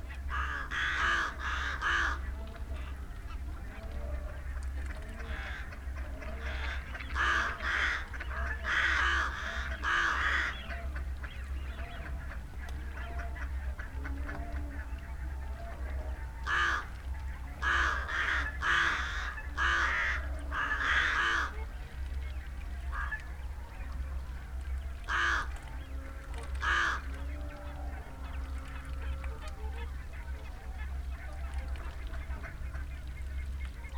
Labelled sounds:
Rook (Corvus frugilegus)